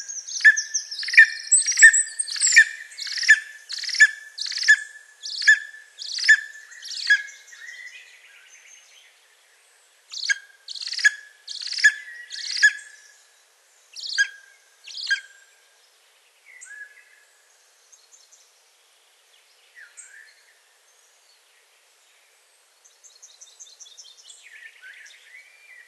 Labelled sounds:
Greater Spotted Eagle (Clanga clanga)
- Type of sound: call